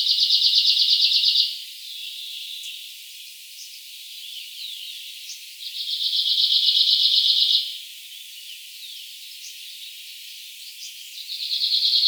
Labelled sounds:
Arctic Warbler (Phylloscopus borealis)
- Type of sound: song